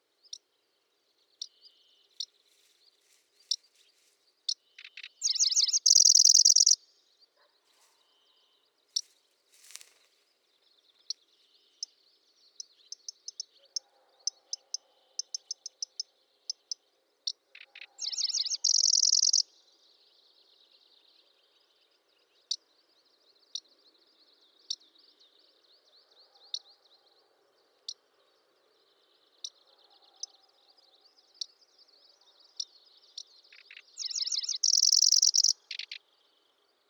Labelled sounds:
Pallas's Grasshopper Warbler (Helopsaltes certhiola)
- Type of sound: alarm call, call, flight call
- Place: Kabansky District, Buryatia, Russian Federation
- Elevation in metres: 440
- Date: 2019-06-26 05:00